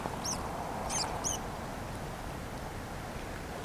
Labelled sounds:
European Rock Pipit (Anthus petrosus)
- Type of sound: call
- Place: Ireland (near Ballyvoge), Cork, County Cork, Ireland
- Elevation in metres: 20
- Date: 2023-10-06 17:30